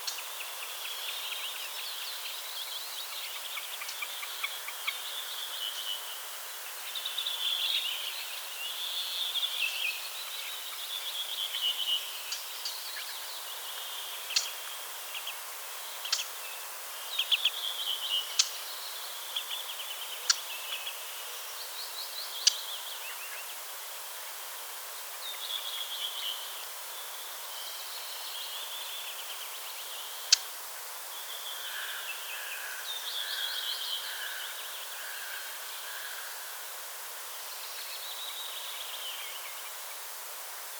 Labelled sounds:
Sedge Warbler (Acrocephalus schoenobaenus)